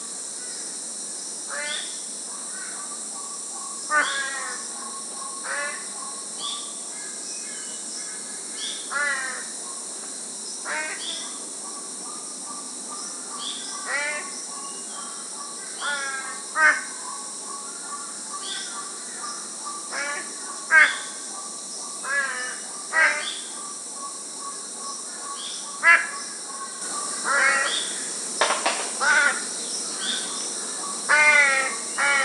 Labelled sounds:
Large-billed Crow (Corvus macrorhynchos)
- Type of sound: call